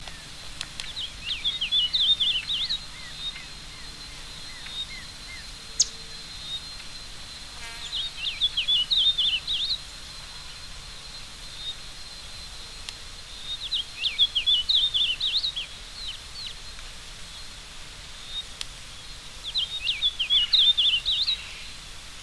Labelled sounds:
Grey-crowned Yellowthroat (Geothlypis poliocephala)